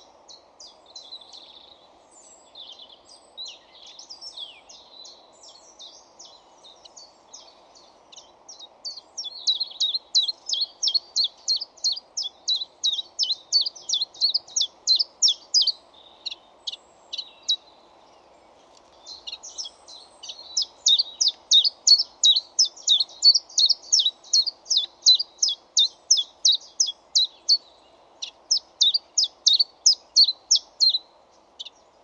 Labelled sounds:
Common Chiffchaff (Phylloscopus collybita)
- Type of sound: song